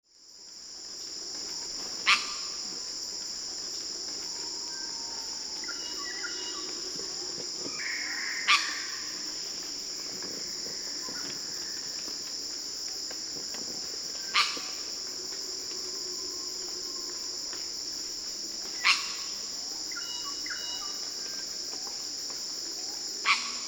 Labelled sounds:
Halmahera Paradise-crow (Lycocorax pyrrhopterus)
- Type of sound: call
- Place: Lolobata National Park, Binagara Halmahera, Indonesia
- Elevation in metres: 190
- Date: 2015-01-03 07:41